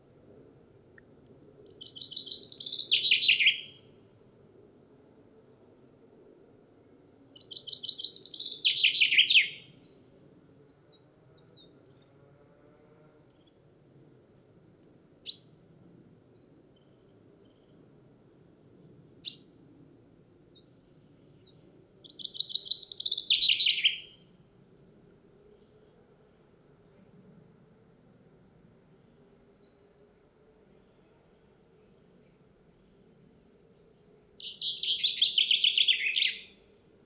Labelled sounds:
Common Chaffinch (Fringilla coelebs)
- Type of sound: song